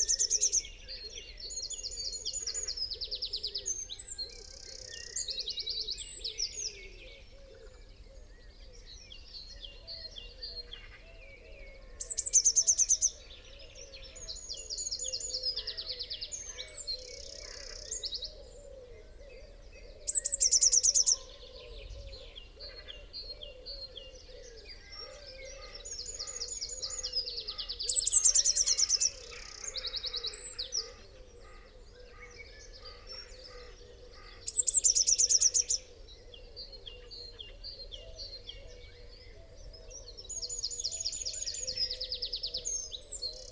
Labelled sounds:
Eurasian Blue Tit (Cyanistes caeruleus)
- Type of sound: call